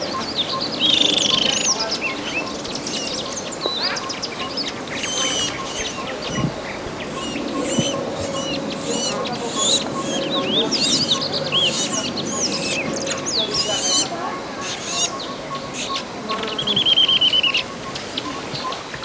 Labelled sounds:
Spectacled Weaver (Ploceus ocularis)
- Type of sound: call, song
- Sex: female, male
- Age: adult
- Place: Highridge (near Nairobi), Westlands, Nairobi County, Kenya
- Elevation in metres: 1700
- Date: 2023-06-08 07:00